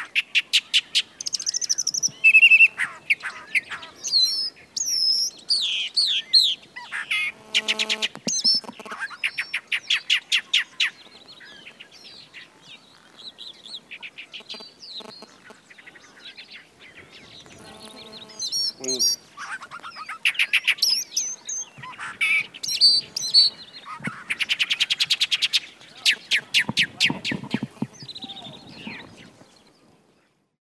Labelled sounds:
Long-tailed Mockingbird (Mimus longicaudatus)